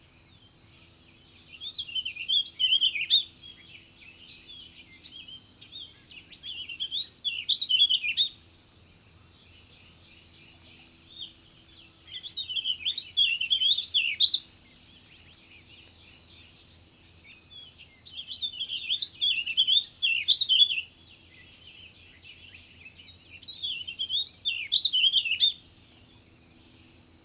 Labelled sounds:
Warbling Vireo (Vireo gilvus)
- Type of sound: song
- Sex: male
- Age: adult
- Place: Honker Bay, Land Between the Lakes, Lyon Co., KY, United States
- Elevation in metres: 110
- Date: 2023-05-25 10:30
- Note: Male singing from tree near shore of lake